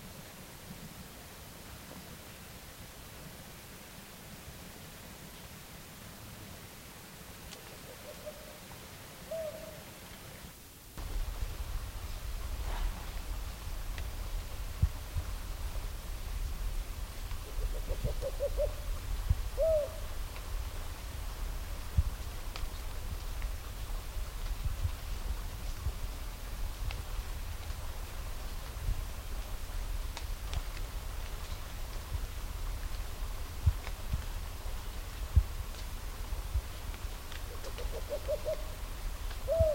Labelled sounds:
Rufous-banded Owl (Strix albitarsis)
- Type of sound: song